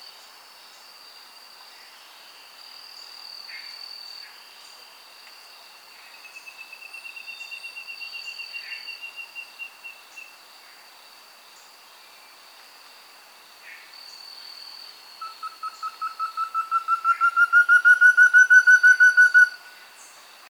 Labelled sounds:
Black-headed Antthrush (Formicarius nigricapillus)
- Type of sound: song